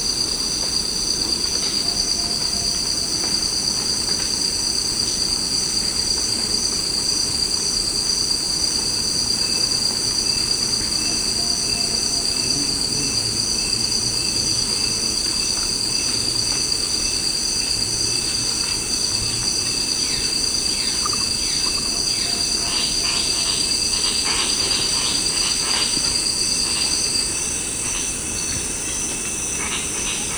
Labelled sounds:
Masked Tityra (Tityra semifasciata)
- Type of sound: song